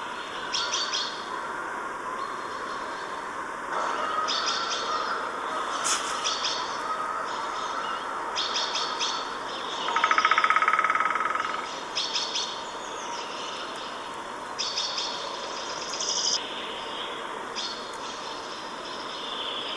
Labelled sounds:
White-backed Woodpecker (Dendrocopos leucotos)
- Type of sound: drumming